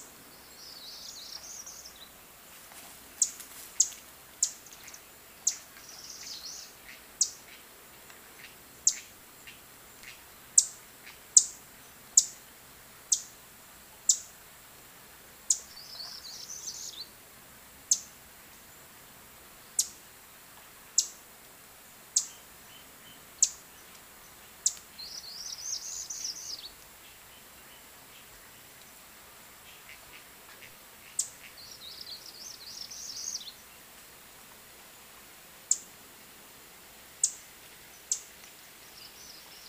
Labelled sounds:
Northern Parula (Setophaga americana)